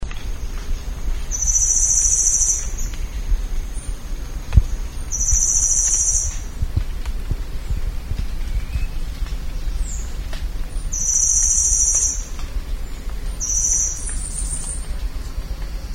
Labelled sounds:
Temminck's Seedeater (Sporophila falcirostris)
- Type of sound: song
- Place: Morro dos Zimbros, Portobelo, Santa Catarina, Brazil
- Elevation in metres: 200
- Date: 2008-12-31